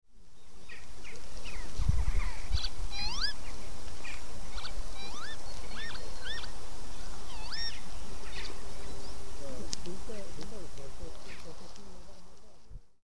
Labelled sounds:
Northern Lapwing (Vanellus vanellus)
- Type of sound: song
- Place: Saltfjärden, Kirkkonummi, Uusimaa, Finland
- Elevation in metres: 0
- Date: 2014-04-07 18:28